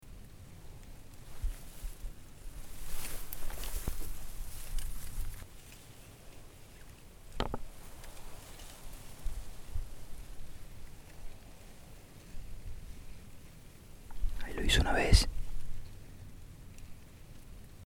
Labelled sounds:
Dot-winged Crake (Laterallus spiloptera)
- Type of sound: 'Pw'call alone
- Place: Argentina Río Luján 2 (Reserva Otamendi), Campana, Prov. Bs. As., Argentina
- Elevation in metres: 18
- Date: 2010-10-10 11:46